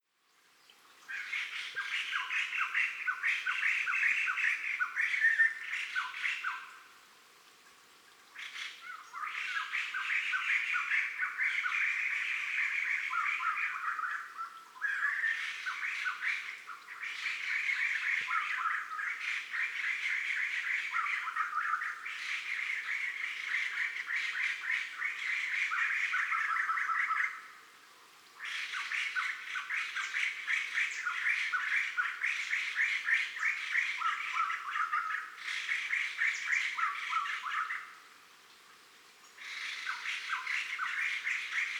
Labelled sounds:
White-crested Laughingthrush (Garrulax leucolophus)
- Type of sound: call
- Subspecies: leucolophus
- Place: Ghatgar, Kala Dhungi Range, Nainital, Uttarakhand, India
- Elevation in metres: 950
- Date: 2012-01-28 10:00
- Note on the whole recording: A small group in the forest. Filtered to remove rumble (high-pass 200Hz, -12dB) and water noises (equalizer 630Hz, -18dB ; 800Hz, -18dB)